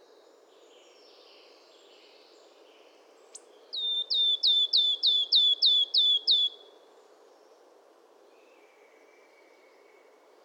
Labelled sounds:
Wood Warbler (Phylloscopus sibilatrix)
- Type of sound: song